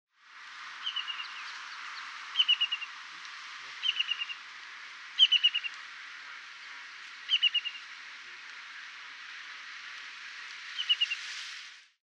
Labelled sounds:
Brown-hooded Kingfisher (Halcyon albiventris)
- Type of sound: song
- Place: St Lucia area, Kwazulu-Natal, South Africa
- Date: 2014-11-02 11:00